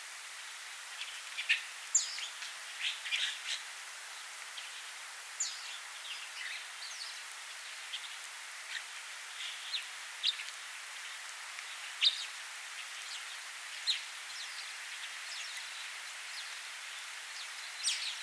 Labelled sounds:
Grey-crowned Rosy Finch (Leucosticte tephrocotis)
- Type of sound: call